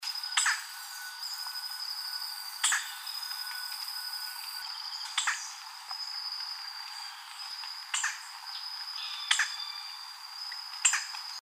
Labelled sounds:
Robust Woodpecker (Campephilus robustus)
- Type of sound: Call
- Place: Inhotim, Brumadinho, Minas Gerais State, Brazil
- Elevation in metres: 800
- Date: 2009-12-18 09:59